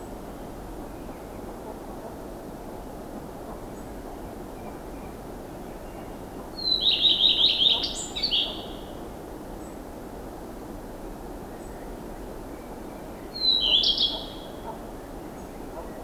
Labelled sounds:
Common Redstart (Phoenicurus phoenicurus)
- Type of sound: song